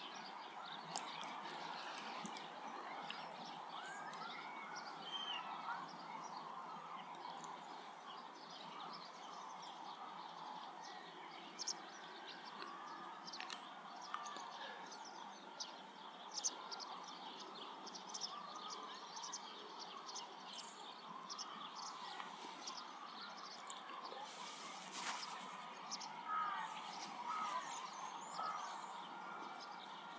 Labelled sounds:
White Wagtail (Motacilla alba)
- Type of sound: flight call
- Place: Bobingen / Schwettinger -in Bayern, Germany
- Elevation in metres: 516
- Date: 2018-10-08
- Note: in a smaller forest... [and way back home ...on farmlands] -- by walk of me {moved with my rollator} ... now-time/day: Monday 08.10.2018--??O'clock.MEZ place: (( KUSApoleWOIDmitTEbisWertacAue-Pole-S-25 )) . here: ..on farmlands now . ... [month10!!-year2018-walks-µ] .... all birds of this 08.Octob.18 walking tour see here . ..... Plus some other walks in this wood area in October 2018..see here